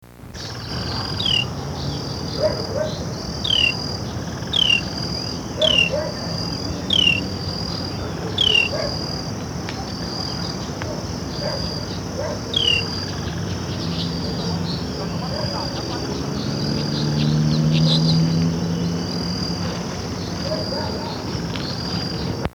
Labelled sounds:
Rufous-sided Crake (Laterallus melanophaius)
- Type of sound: call
- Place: Chico Mendes City Park - RJ, Brazil
- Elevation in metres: 5
- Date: 2005-07-11 09:30